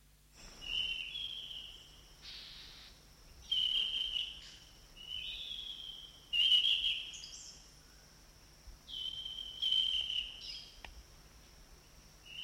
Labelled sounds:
Orange-sided Thrush (Geokichla peronii)
- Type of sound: song
- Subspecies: peronii
- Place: Indonesia Timor Barat, Kupang, not far from airport, Indonesia
- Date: 1999-04-20